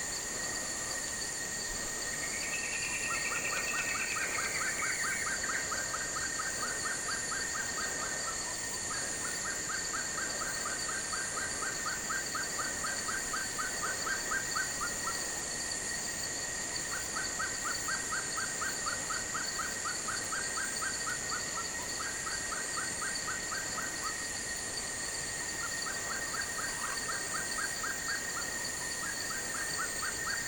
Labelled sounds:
Pale-vented Bush-hen (Amaurornis moluccana)
- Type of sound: call